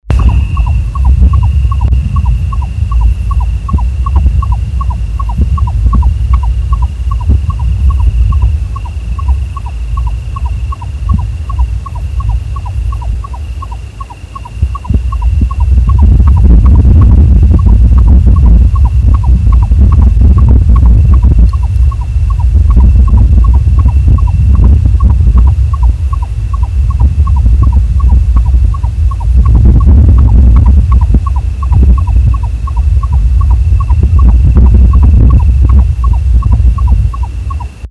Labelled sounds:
Golden Nightjar (Caprimulgus eximius)
- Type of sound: song
- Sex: male
- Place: Aousserd Road, Oued Jenna, Morocco
- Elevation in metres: 280
- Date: 2017-02-12 20:21
- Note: Modified recording (amplified and noise reduction)